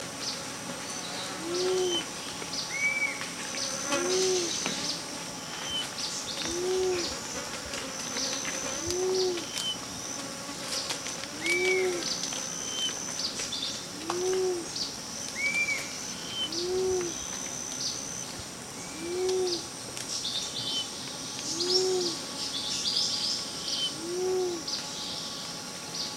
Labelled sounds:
Grey-headed Dove (Leptotila plumbeiceps)